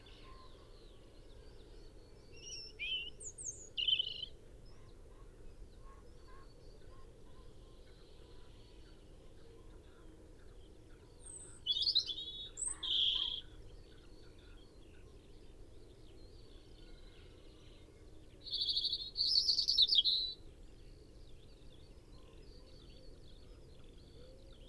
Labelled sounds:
European Robin (Erithacus rubecula)
- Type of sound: song
- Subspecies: melophilus
- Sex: male
- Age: adult
- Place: Ryedale District (near Helperthorpe), North Yorkshire, England, United Kingdom
- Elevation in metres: 80
- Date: 2022-03-26 06:00